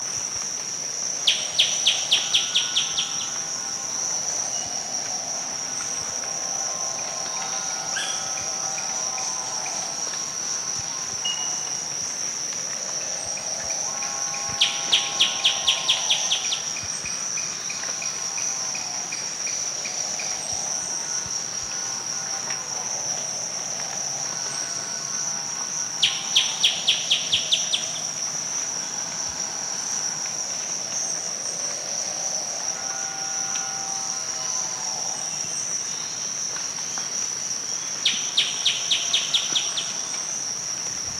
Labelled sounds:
Chestnut-rumped Woodcreeper (Xiphorhynchus pardalotus)
- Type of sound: song
- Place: km 88 area, Bolivar, Venezuela
- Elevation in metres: 100
- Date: 2002-07-25 05:45
- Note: ID certainty 100%. (Archiv. tape 152 side A track 25 seq. A)